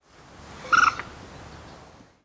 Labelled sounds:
Common Moorhen (Gallinula chloropus)
- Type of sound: call
- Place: Conceição de Tavira, Tavira, Faro, Portugal
- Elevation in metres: 10
- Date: 2020-02-03 15:42